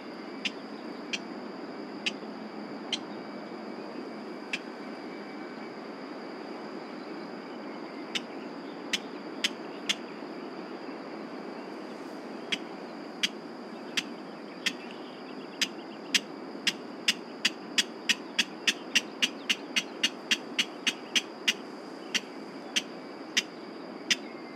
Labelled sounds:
Clapper Rail (Rallus crepitans)
- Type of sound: song